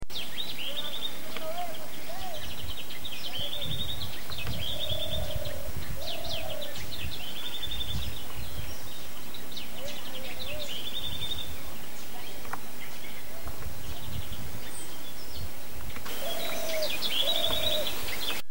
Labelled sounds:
Yellow-eyed Babbler (Chrysomma sinense)
- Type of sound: call
- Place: Aatekar Vasti, Pune, Maharashtra, India
- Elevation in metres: 700
- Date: 2014-06-19 10:00
- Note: not edited